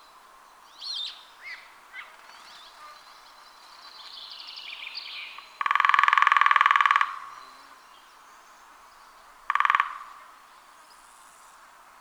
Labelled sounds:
Lesser Spotted Woodpecker (Dryobates minor)
- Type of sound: drumming